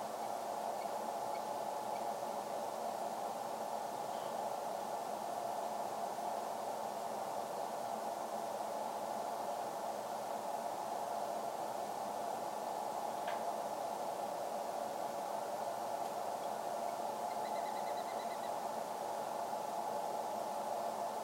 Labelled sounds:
Little Grebe (Tachybaptus ruficollis)